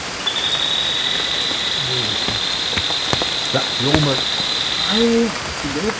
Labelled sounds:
Santa Marta Tapaculo (Scytalopus sanctaemartae)
- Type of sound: song
- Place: Santa Marta, Magdalena, Colombia
- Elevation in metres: 1600
- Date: 2016-10-28 15:43